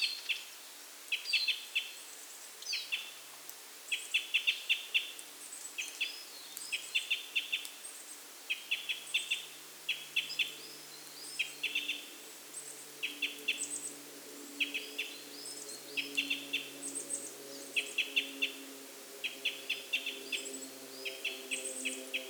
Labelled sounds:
Red Crossbill (Loxia curvirostra)
- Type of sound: call